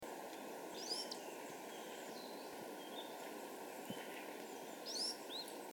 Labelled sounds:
White-banded Tyrannulet (Mecocerculus stictopterus)
- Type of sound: call
- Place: Concepcion, Junín, Peru
- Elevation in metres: 2900
- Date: 2013-10-05 15:50
- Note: Lively birds, Mecocerculus. Highpass 250Hz, volume up